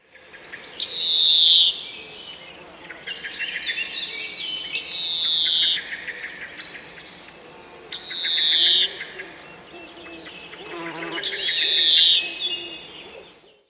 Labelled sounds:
European Greenfinch (Chloris chloris)
- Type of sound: call
- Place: Sierra de las Nieves (near Ojén), Málaga, Andalusia, Spain
- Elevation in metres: 850
- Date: 2014-06-11 07:30